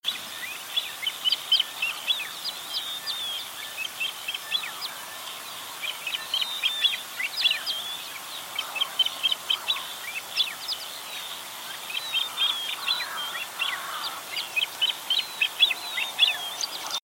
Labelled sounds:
Grey-winged Francolin (Scleroptila afra)
- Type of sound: call
- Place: Grahamstown, Western District, Eastern Cape, South Africa
- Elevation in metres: 600
- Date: 2015-08-16 08:00
- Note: Birds seen and later heard calling from low scrub vegetation in early spring